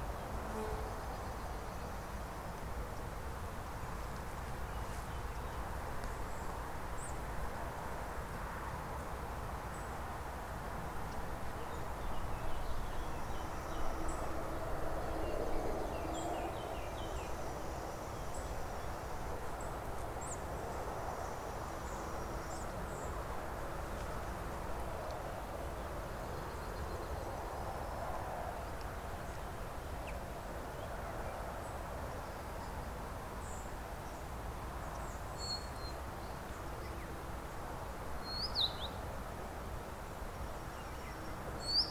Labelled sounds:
Common Rosefinch (Carpodacus erythrinus)